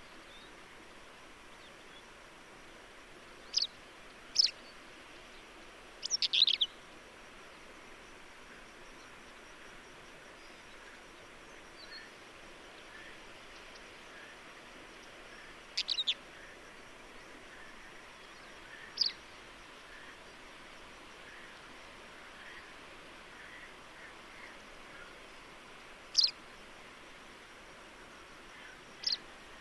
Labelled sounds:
Pied Wheatear (Oenanthe pleschanka)
- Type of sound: song and call